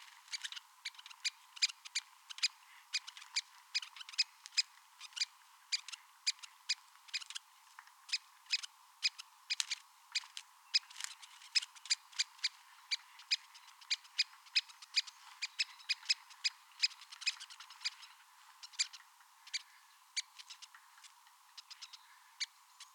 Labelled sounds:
Lesser Spotted Woodpecker (Dryobates minor)